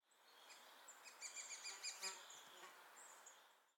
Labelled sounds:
Lesser Spotted Woodpecker (Dryobates minor)
- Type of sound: call
- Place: Stolowe Mts. Nat. Park, kłodzki, Województwo dolnośląskie, Poland
- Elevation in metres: 600
- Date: 2023-07-10 10:00